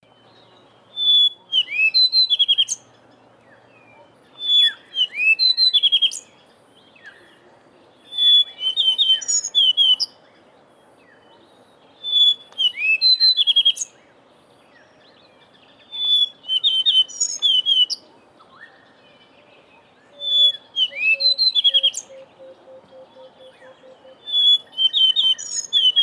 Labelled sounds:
Brown Scrub Robin (Cercotrichas signata)
- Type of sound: song
- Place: Kirkwood, Western District, Eastern Cape, South Africa
- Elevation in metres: 140
- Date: 2019-05-25 10:30
- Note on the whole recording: Bird calling from Acacia woodland on a hillside on a calm morning in early winter